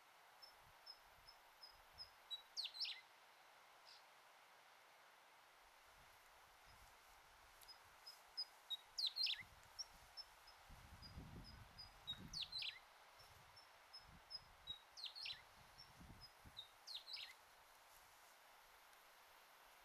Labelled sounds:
Rufous Bristlebird (Dasyornis broadbenti)
- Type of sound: song